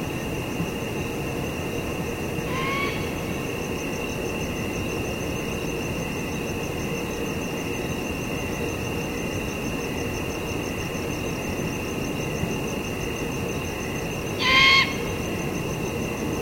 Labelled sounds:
Great Horned Owl (Bubo virginianus)
- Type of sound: begging call